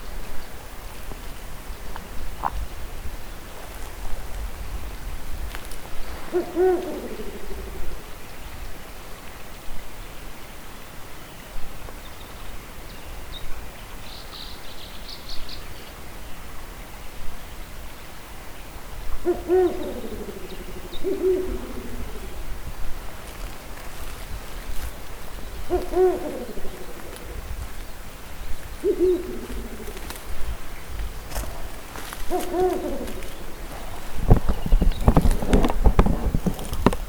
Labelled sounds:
Lesser Horned Owl (Bubo magellanicus)
- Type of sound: song